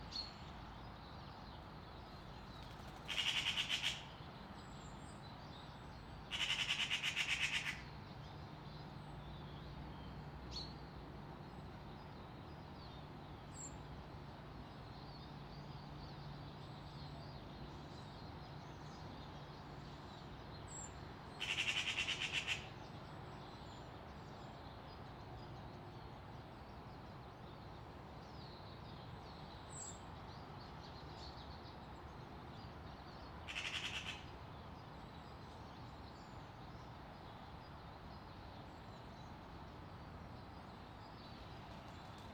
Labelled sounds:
Eurasian Magpie (Pica pica)